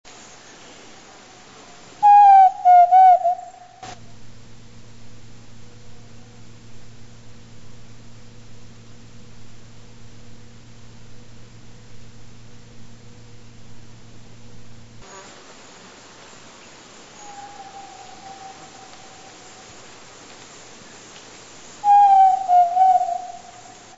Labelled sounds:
Yellow-legged Tinamou (Crypturellus noctivagus)
- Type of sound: song
- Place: Rio Doce State Park, Minas Gerais, Brazil
- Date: 1997-09-21